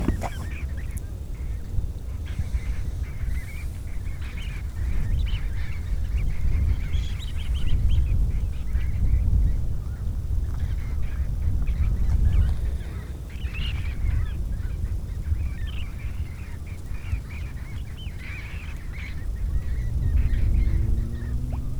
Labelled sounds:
Dunlin (Calidris alpina)
- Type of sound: call
- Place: Galloway, Atlantic County, New Jersey, United States
- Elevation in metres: 0
- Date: 2022-12-27 09:00